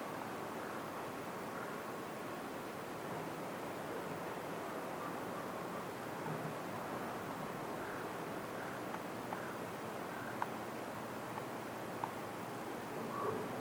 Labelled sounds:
Northern Raven (Corvus corax)
- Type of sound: call